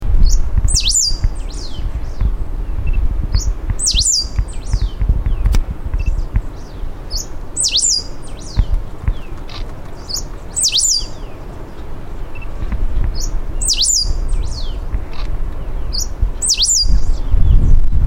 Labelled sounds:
Serra Finch (Embernagra longicauda)
- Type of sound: song
- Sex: male
- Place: Chapada Diamantina. Pai Inácio/Lençois trail, Brazil
- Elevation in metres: 750
- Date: 2010-02-09 07:00